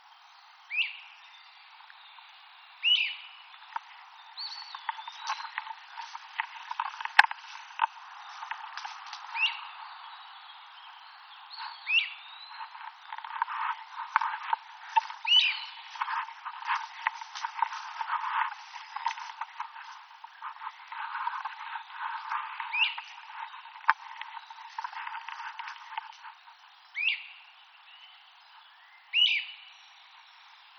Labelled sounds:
Great Crested Flycatcher (Myiarchus crinitus)
- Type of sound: call, song
- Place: Berkshire (near Galena), Delaware, Ohio, United States
- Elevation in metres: 280
- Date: 2010-05-15 10:00
- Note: Time and date estimated; Early in the field season in 2010, as migrant birds were settling into their breeding territories, I recorded this newly settled great crested flycatcher 'singing' from a prominent perch. These vocalizations appeared as a song to me because of the cadence is steady and distinct, unlike the calls of great crested flycatchers I am more familiar with. This was the first time I became aware of the song of this non-melodic species. Great Crested bred on this territory later in the season. Riparian deciduous forest; filtered noise 800 Hz and below